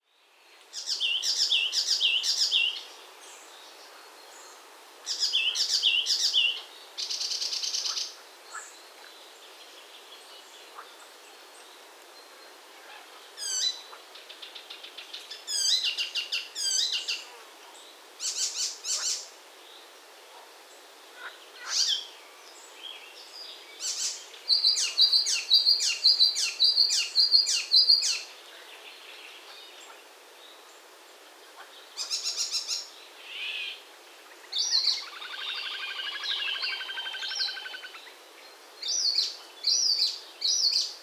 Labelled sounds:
Icterine Warbler (Hippolais icterina)
- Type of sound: song
- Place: Gmina Milicz, milicki, Województwo dolnośląskie, Poland
- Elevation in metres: 90
- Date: 2019-06-15 16:55
- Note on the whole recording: Fish pond complex with old trees, high pass filter 350 Hz 48 dB, ZOOM H1n